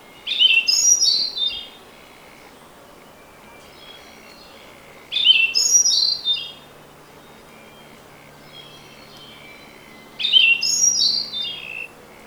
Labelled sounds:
Black-headed Nightingale-Thrush (Catharus mexicanus)
- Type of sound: song